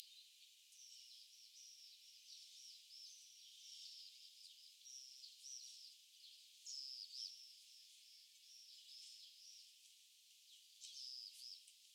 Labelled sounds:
Iago Sparrow (Passer iagoensis)
- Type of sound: call
- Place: Tarrafal, Tarrafal de São Nicolau, Cape Verde
- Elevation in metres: 10
- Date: 2022-04-17 09:30